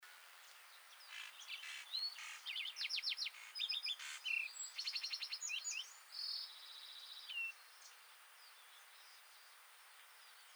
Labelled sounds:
Lark Sparrow (Chondestes grammacus)
- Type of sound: song
- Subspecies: strigatus
- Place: San Bernardino National Wildlife Refuge, Cochise County, Arizona, United States
- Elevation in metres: 1100
- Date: 2012-04-16 11:34
- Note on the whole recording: full song by migrant(s)